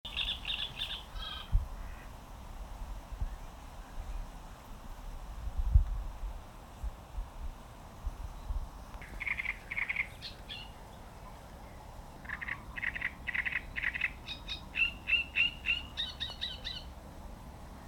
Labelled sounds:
Great Reed Warbler (Acrocephalus arundinaceus)
- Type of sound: song
- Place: Fysingen, Uppland, Sweden
- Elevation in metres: 0
- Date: 2020-05-29 16:00